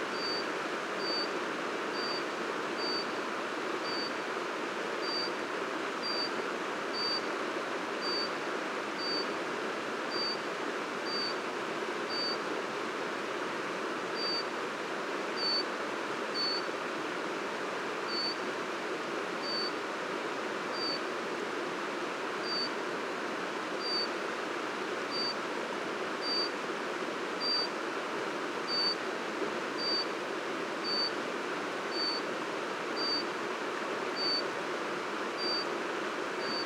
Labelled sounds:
Plumbeous Water Redstart (Phoenicurus fuliginosus)
- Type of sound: call